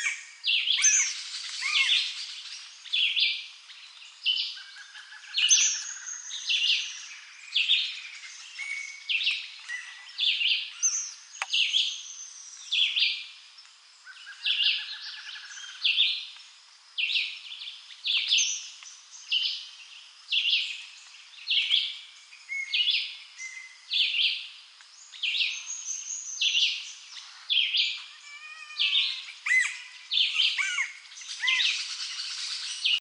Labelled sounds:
Moustached Woodcreeper (Xiphocolaptes falcirostris)